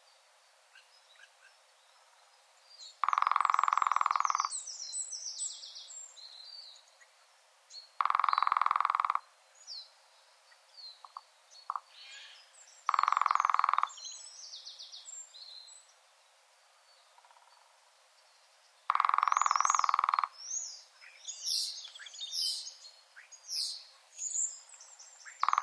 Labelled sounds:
Lesser Spotted Woodpecker (Dryobates minor)
- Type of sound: drumming